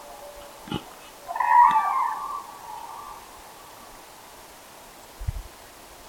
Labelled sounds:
Common Crane (Grus grus)
- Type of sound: call, song
- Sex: female, male
- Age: adult
- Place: Gmina Leoncin (near Stara Dąbrowa), Powiat nowodworski, Mazowieckie, Poland
- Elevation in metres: 70
- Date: 2023-12-31 13:30
- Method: in the hand
- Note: 3 birds, on the meadows - wintering. Other cranes in the area too. Two recordings from the same place but different birds (look: XC858456)